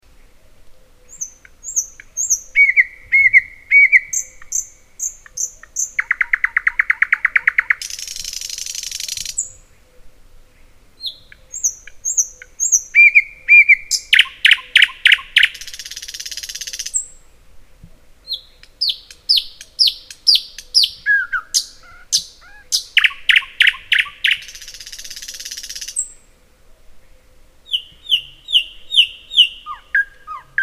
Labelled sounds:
Thrush Nightingale (Luscinia luscinia)
- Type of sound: song
- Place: Biebrza, Bagno Ławki (Ławki Swamp), Lower Biebrza Basin, Grobla Honczarowska, Poland
- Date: 2012-05-06 02:52